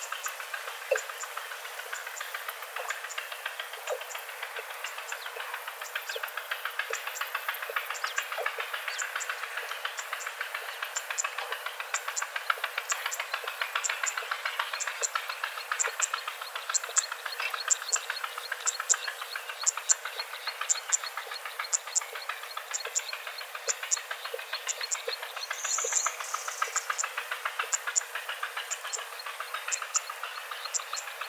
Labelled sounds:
Zitting Cisticola (Cisticola juncidis)
- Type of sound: flight call